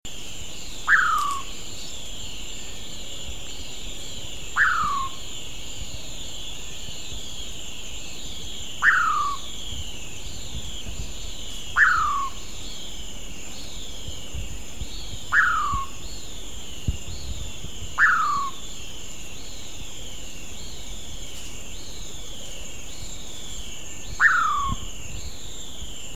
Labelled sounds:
Ocellated Poorwill (Nyctiphrynus ocellatus)
- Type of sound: call
- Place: Parque Estadual Mata dos Godoy, Londrina, Parana, Brazil
- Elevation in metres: 600
- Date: 2010-03-02 19:08